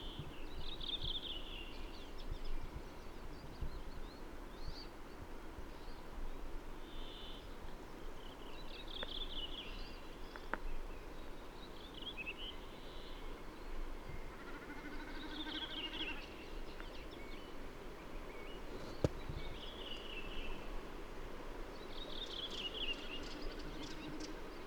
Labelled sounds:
Common Snipe (Gallinago gallinago)